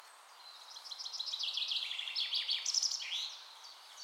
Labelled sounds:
Common Chaffinch (Fringilla coelebs)
- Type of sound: song
- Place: Drongengoedbos, Ursel, Oost-Vlaanderen, Belgium
- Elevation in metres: 20
- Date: 2023-03-18 08:30